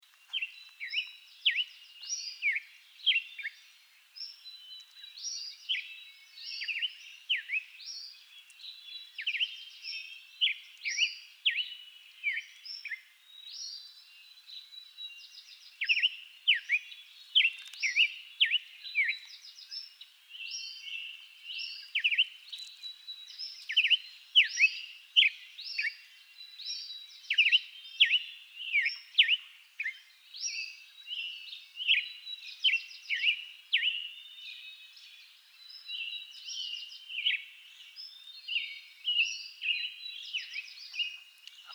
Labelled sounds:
Hepatic Tanager (Piranga hepatica)
- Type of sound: dawn song
- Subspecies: hepatica
- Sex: male
- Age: adult
- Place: West Turkey Creek, Chiricahua Mtns, Cochise County, Arizona, United States
- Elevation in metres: 1900
- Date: 2020-07-01 04:56
- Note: not seen; song increasingly overtaken by American Robin